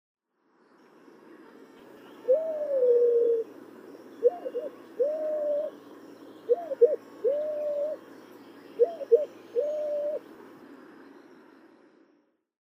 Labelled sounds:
White-crowned Pigeon (Patagioenas leucocephala)
- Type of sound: song
- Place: Sugarloaf Key, Monroe County, Florida, United States
- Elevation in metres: 0
- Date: 2013-06-13 07:42